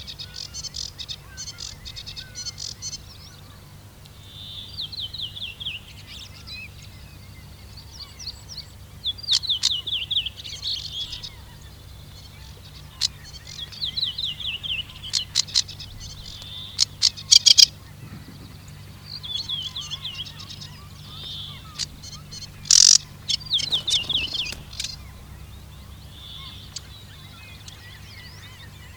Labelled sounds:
Sedge Warbler (Acrocephalus schoenobaenus)